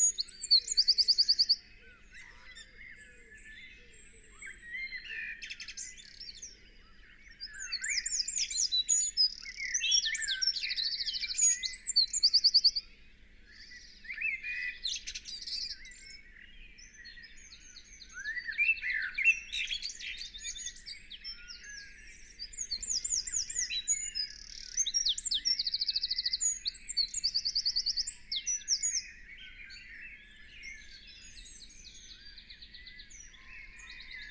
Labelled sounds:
Eurasian Wren (Troglodytes troglodytes)
- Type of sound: song